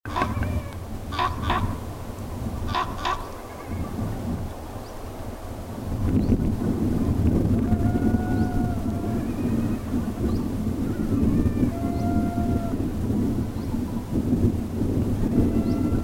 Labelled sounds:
Northern Raven (Corvus corax)
- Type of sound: call
- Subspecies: tingitanus
- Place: Comarca Centro (near Tejeda), Las Palmas, Canarias, Spain
- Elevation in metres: 1100
- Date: 2015-11-06 14:00